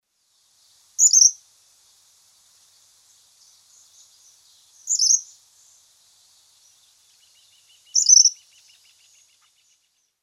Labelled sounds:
Tropical Kingbird (Tyrannus melancholicus)
- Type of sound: song
- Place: Saladillo-La Rinconada, Buenos Aires, Argentina
- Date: 2006-12-25